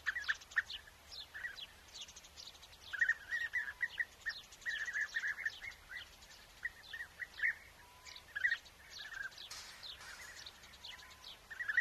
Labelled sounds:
European Bee-eater (Merops apiaster)